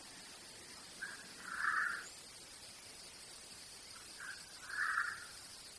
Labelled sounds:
Golden-naped Barbet (Psilopogon pulcherrimus)
- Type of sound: song
- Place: Mount Kinabalu, Jalan Kinabalu, Sabah, Malaysia
- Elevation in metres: 1800
- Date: 2015-04-09 11:30